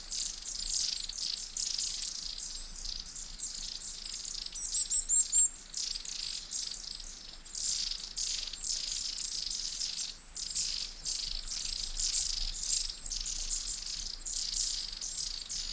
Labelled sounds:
Long-tailed Tit (Aegithalos caudatus)